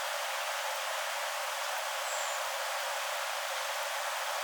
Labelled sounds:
Redwing (Turdus iliacus)
- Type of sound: nocturnal flight call
- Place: Genova, Città Metropolitana di Genova, Liguria, Italy
- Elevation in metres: 10
- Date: 2020-11-09 02:15